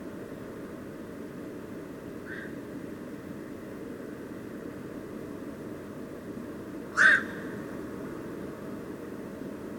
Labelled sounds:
Black-crowned Night Heron (Nycticorax nycticorax)
- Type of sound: nocturnal flight call
- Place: Plaça Vila VNG - Catalunya, Spain
- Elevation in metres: 20
- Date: 2020-05-12 00:50